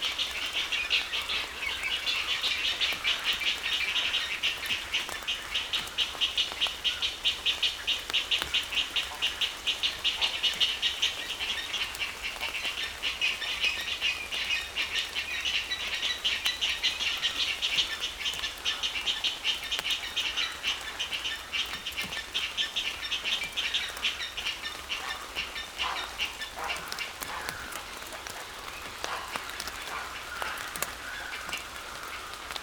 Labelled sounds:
Grey Heron (Ardea cinerea)